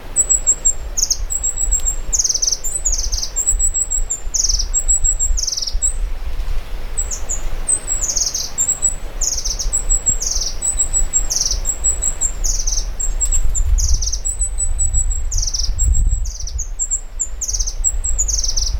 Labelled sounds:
Fire-tailed Myzornis (Myzornis pyrrhoura)
- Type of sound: call
- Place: Pianma road, Nujiang, Yunnan, China
- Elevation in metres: 2500
- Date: 2017-11-30 16:00